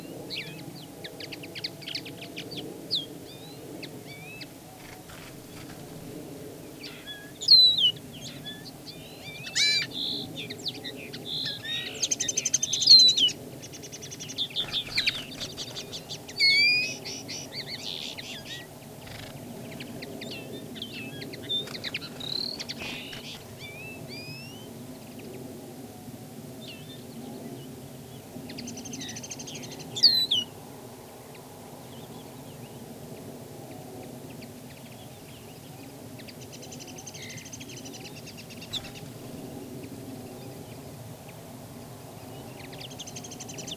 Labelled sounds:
Common Linnet (Linaria cannabina)
- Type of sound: song
- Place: Arrondissement de Carpentras (near Bédoin), Vaucluse, Provence-Alpes-Côte d'Azur, France
- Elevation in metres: 1800
- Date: 2022-05-03 07:30